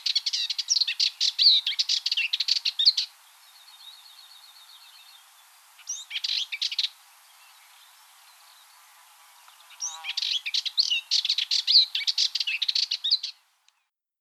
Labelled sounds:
Sardinian Warbler (Curruca melanocephala)
- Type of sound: song